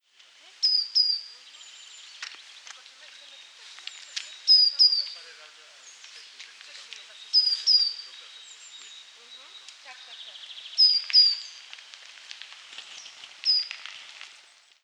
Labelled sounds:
Great Tit (Parus major)
- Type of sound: call
- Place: Gmina Wyry (near Wyry), mikołowski, śląskie, Poland
- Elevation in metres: 260
- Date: 2019-03-24 12:00
- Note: Mixed forest, high pass filter 3000 Hz, low pass filter 8000 Hz, ZOOM H1n